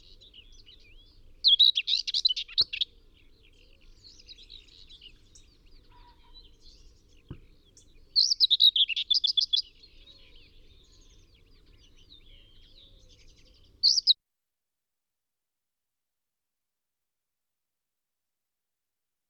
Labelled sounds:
Common Whitethroat (Curruca communis)
- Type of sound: song